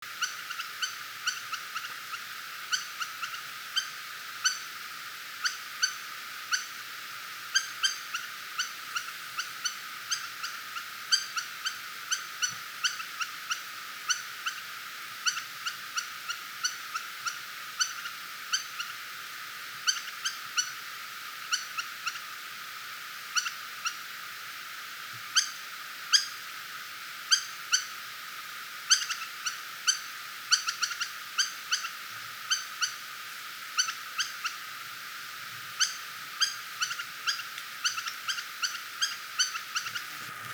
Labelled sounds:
Spot-winged Wood Quail (Odontophorus capueira)
- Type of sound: alarm call
- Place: São Miguel Arcanjo, São Paulo, Brazil
- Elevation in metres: 800
- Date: 2020-06-19 06:30
- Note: FCF 2852